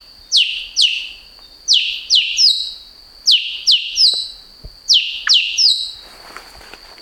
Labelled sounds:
Hair-crested Drongo (Dicrurus hottentottus)
- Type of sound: song
- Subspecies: pectoralis
- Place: North Taliabu, Kepulauan Sula, North Maluku, Indonesia
- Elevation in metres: 1300
- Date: 2013-12-07 09:00
- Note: Slight noise removal. Same as XC176898